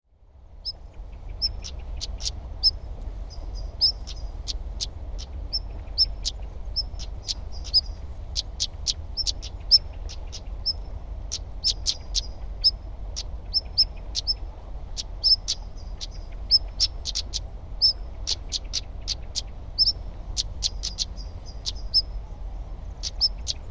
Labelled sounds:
European Stonechat (Saxicola rubicola)
- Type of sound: call
- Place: Enseada de Espiñeiro, Arousa, Pontevedra, Galicia, Spain
- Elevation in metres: 0
- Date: 2022-07-01 20:30